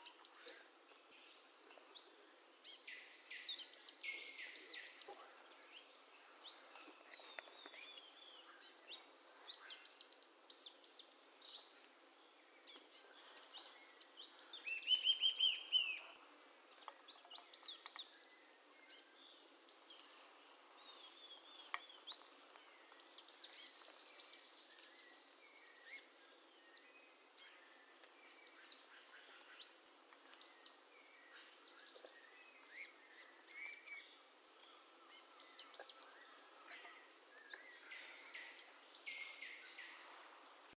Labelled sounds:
Cherry-throated Tanager (Nemosia rourei)